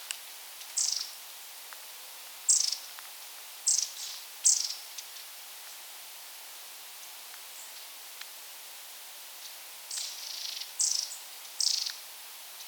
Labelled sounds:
Long-tailed Tit (Aegithalos caudatus)
- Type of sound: call
- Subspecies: caudatus
- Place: Suburbs of Sapporo, Hokkaido, Japan
- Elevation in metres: 30
- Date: 2024-01-04 12:21
- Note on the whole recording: A flock of a dozen or so birds. HPF